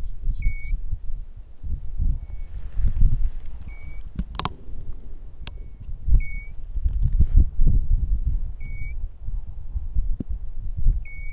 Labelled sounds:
European Golden Plover (Pluvialis apricaria)
- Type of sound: alarm call